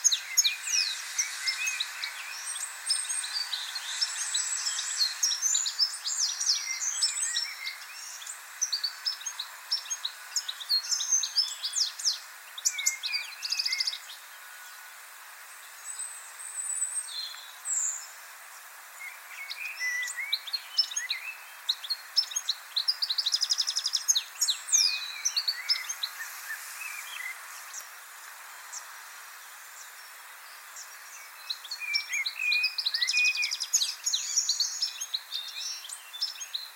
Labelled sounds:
European Goldfinch (Carduelis carduelis)
- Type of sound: song